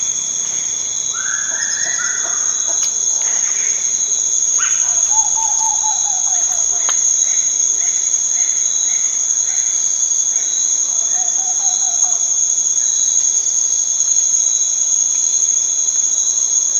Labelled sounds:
Black-billed Koel (Eudynamys melanorhynchus)
- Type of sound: call
- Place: Bogani Nani Wartabone National Park, Sulawesi, Indonesia
- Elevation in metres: 360
- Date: 2013-09-23 18:30